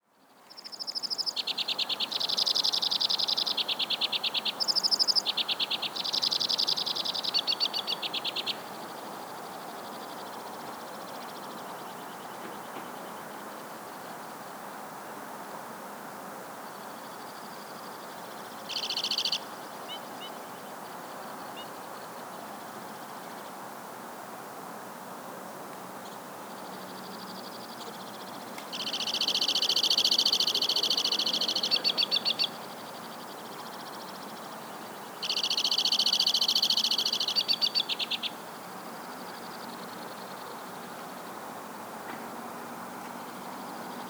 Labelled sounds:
Two-barred Crossbill (Loxia leucoptera)
- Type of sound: song
- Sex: male
- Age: adult
- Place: Beluga Wetlands Overlook, Homer Airport (near Homer), Kenai Peninsula Borough, Alaska, United States
- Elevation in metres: 10
- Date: 2023-07-30 14:00